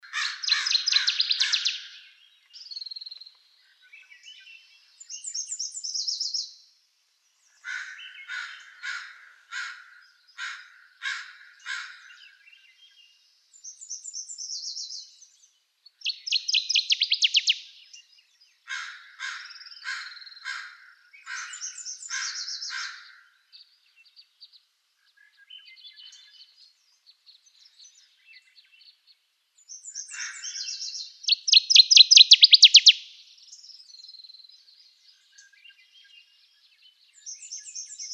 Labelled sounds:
Northern Waterthrush (Parkesia noveboracensis)
- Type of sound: song
- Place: Meziadin Lake Provincial Park, British Columbia, Canada
- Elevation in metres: 260
- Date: 2014-06-25 06:21
- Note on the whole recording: singing from an exposed perch 5m up in a dead little tree